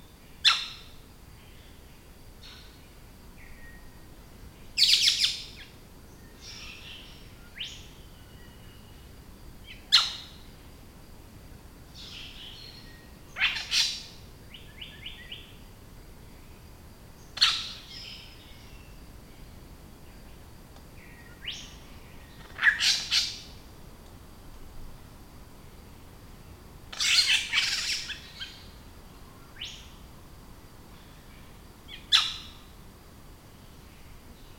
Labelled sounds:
Tooth-billed Bowerbird (Scenopoeetes dentirostris)
- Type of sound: song